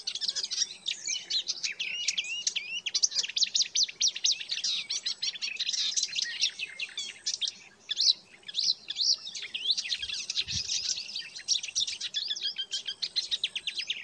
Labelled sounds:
Marsh Warbler (Acrocephalus palustris)